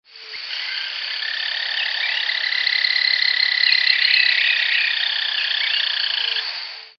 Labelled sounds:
Olivaceous Woodcreeper (Sittasomus griseicapillus)
- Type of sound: song
- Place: Puerto Gonzalez, Corrientes, Argentina
- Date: 1999-11-20